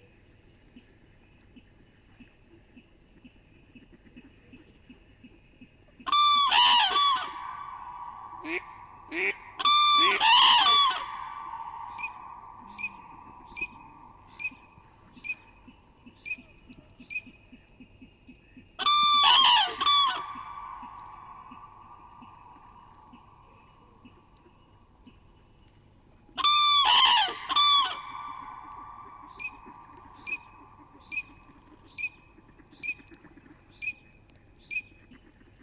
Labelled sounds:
Common Crane (Grus grus)
- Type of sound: song